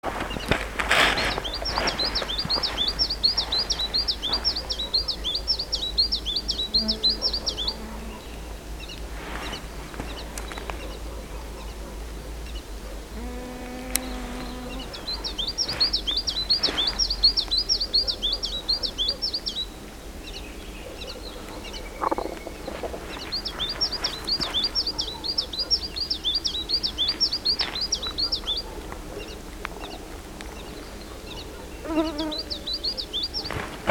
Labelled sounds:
Common Chiffchaff (Phylloscopus collybita)
- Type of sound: call
- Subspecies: tristis
- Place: Khonuu, Momskiy Natsional'nyy Ulus, Respublika Sakha (Yakutiya), Russian Federation
- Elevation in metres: 200
- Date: 2021-06-04 23:30